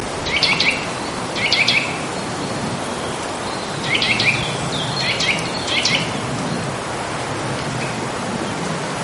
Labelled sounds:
Eurasian Nuthatch (Sitta europaea)
- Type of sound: song
- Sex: male
- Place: Vertus, Marne, Champagne-Ardenne, France
- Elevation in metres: 240
- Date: 2013-04-20 17:00
- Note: La Sitelle torchepot se fait plus discrète après la parade